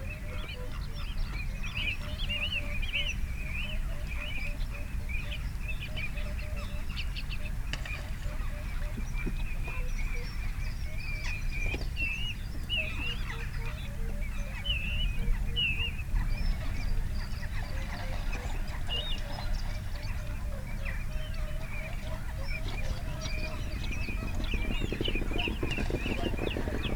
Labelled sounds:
Song Thrush (Turdus philomelos)
- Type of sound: song